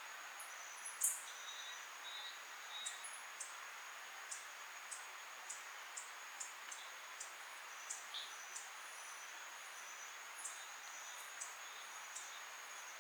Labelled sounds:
Orange-billed Sparrow (Arremon aurantiirostris)